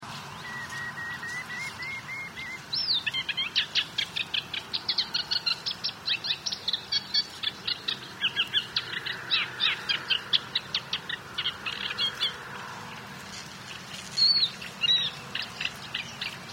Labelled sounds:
Moustached Warbler (Acrocephalus melanopogon)
- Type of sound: song
- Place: Embassament d'Utxesa-Secà, Segrià, Catalunya, Spain
- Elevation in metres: 150
- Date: 2017-02-25 12:48